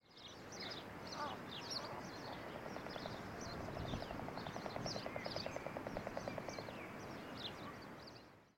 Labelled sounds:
White Stork (Ciconia ciconia)
- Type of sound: begging call, hatchling or nestling
- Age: nestling
- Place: Vale do Peso (near Alpalhão), Crato, Portalegre, Portugal
- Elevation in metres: 300
- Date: 2021-05-01 15:00